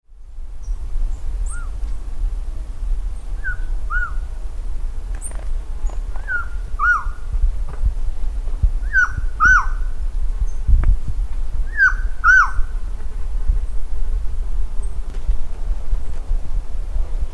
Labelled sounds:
Crested Quetzal (Pharomachrus antisianus)
- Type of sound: Song
- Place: Sabana Rubia Road, Cesar, Perijá Mountains, Colombia
- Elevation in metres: 3100
- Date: 2010-01-17 12:10
- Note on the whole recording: Male after playback. High elevation for this species, I think. In a small patch of forest surrounded by (natural?) grassland